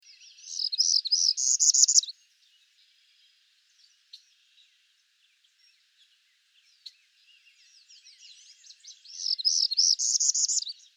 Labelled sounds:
Northern Parula (Setophaga americana)
- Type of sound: song
- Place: Tawas Point State Park (near East Tawas), Iosco County, Michigan, United States
- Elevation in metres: 180
- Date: 2023-05-19 07:41